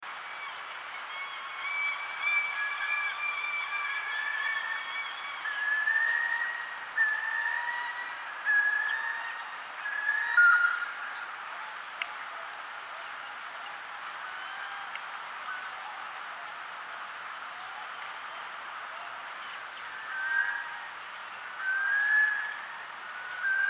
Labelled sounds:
Glaucous-winged Gull (Larus glaucescens)
- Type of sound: call
- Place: Shilshole Bay Marina, Seattle, Washington, United States
- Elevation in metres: 0
- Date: 2015-06-19 16:29